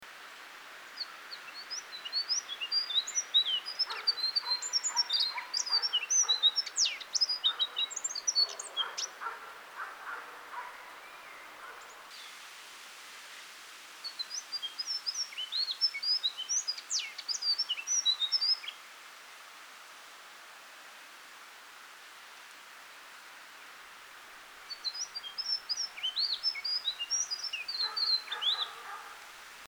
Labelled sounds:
Speckled Warbler (Pyrrholaemus sagittatus)
- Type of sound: song
- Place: One-eye Forest, Heathcote, Greater Bendigo City, Victoria, Australia
- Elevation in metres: 240
- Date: 2014-10-15 16:32